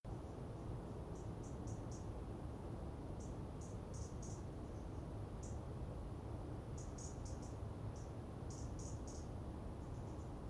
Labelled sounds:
European Robin (Erithacus rubecula)
- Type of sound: call
- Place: Arnhem, Arnhem, Gelderland, Netherlands
- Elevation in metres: 10
- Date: 2015-10-29 07:10